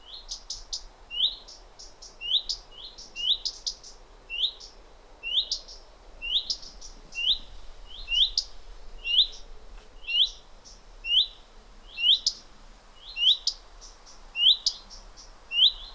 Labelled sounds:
Common Redstart (Phoenicurus phoenicurus)
- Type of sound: alarm call